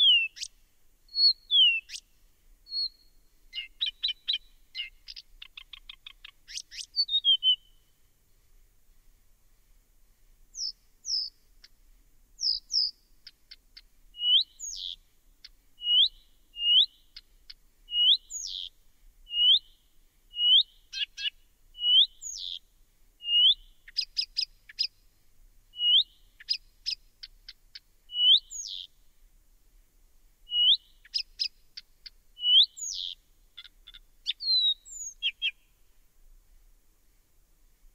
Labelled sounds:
Blyth's Reed Warbler (Acrocephalus dumetorum)
- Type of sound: song